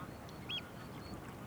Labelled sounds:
Eurasian Oystercatcher (Haematopus ostralegus)
- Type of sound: flight call
- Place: Gmina Stegna (near Gdańsk), Gdańsk, Pomeranian Voivodeship, Poland
- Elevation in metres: 0
- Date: 2022-09-18 09:20